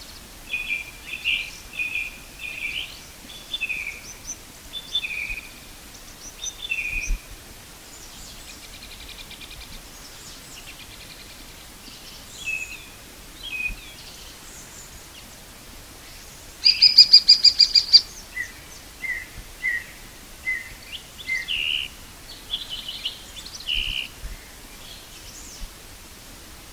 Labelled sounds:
Lesser Spotted Woodpecker (Dryobates minor)